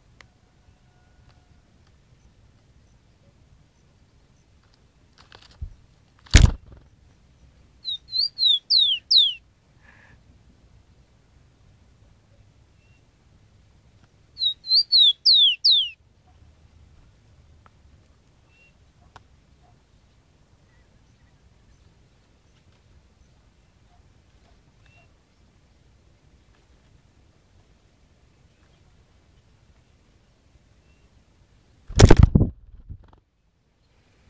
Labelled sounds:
Rufous-collared Sparrow (Zonotrichia capensis)
- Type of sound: song